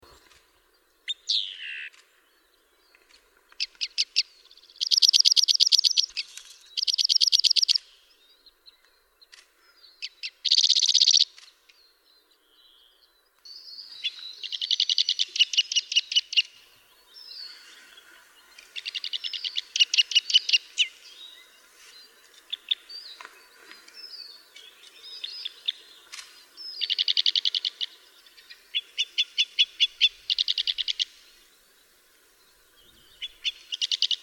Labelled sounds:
Two-barred Crossbill (Loxia leucoptera)
- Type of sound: song
- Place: Lavskrikeleden, Fulufjället National Park, Älvdalen Municipality, Dalarnas län, Sweden
- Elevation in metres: 750
- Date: 2019-07-03 06:50